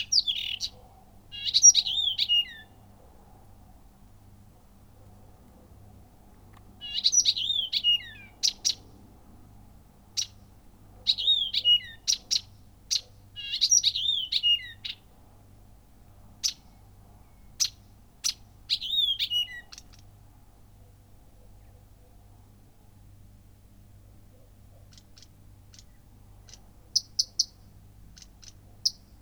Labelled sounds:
Blyth's Reed Warbler (Acrocephalus dumetorum)